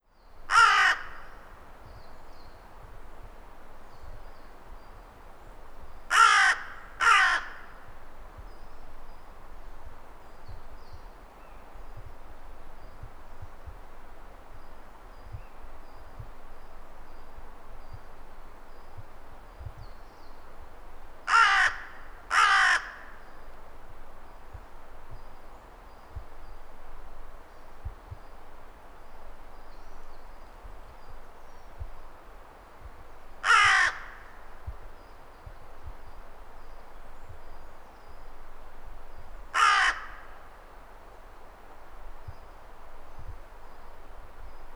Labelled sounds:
Carrion Crow (Corvus corone)
- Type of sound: call
- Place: La Jacetania (near Zuriza), Huesca, Aragón, Spain
- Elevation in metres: 1400
- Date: 2024-01-29 15:30